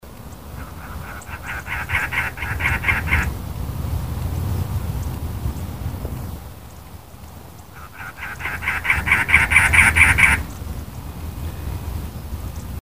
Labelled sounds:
Cactus Wren (Campylorhynchus brunneicapillus)
- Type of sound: song
- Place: Moccasin Trail, O'Neill Regional Park, Orange County, California, United States
- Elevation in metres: 400
- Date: 2016-12-12 15:30
- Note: both a male and female seen on top of cactus at fork on trail just below the monastery